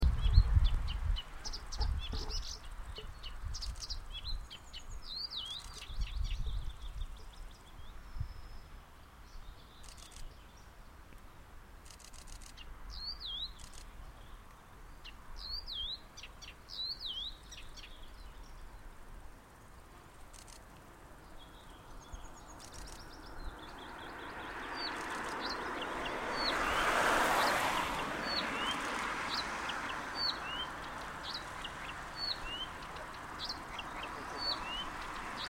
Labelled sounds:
Blyth's Reed Warbler (Acrocephalus dumetorum)
- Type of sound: song
- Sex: male
- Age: adult
- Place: Halvorstorps industriområde (near Trollhättan), Trollhättan Municipality, Västra Götalands län, Sweden
- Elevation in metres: 40
- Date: 2020-06-15 09:30